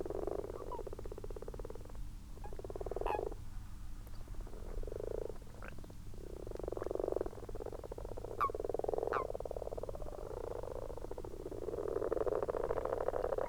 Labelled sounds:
Common Frog (Rana temporaria)
- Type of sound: advertisement call